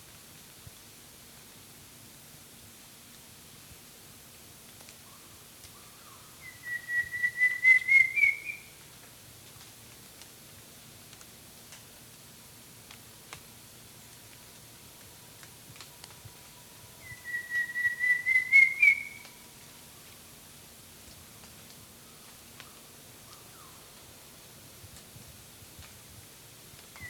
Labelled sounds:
Speckle-breasted Antpitta (Cryptopezus nattereri)
- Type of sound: song